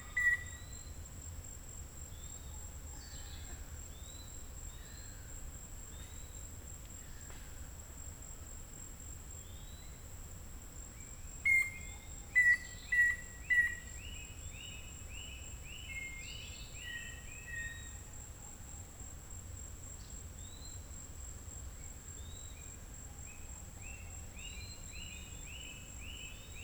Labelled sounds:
Black-faced Antthrush (Formicarius analis)
- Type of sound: song